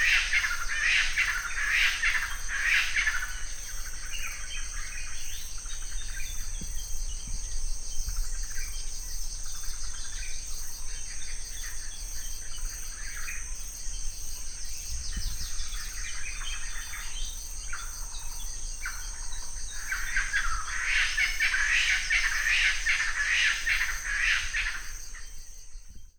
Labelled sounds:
Ahanta Spurfowl (Pternistis ahantensis)
- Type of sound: call